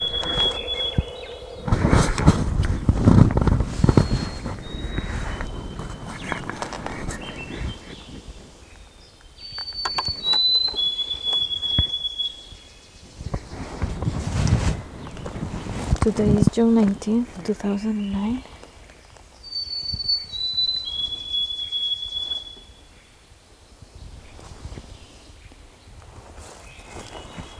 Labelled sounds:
White-throated Sparrow (Zonotrichia albicollis)